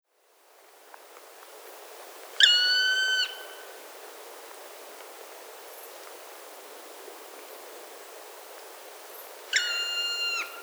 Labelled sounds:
Black Woodpecker (Dryocopus martius)
- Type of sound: call, flight call
- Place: Naturpark Stromberg-Heuchelberg, Baden-Württemberg, Germany
- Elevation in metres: 400
- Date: 2014-10-14
- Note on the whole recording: Perched on bare branch in about 10 m height, then flies to another perch close by. Sunset in mixed forest